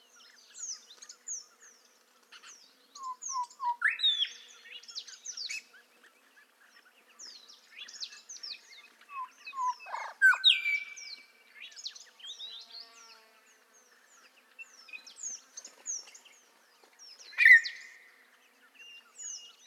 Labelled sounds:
Grey Shrikethrush (Colluricincla harmonica)
- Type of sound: song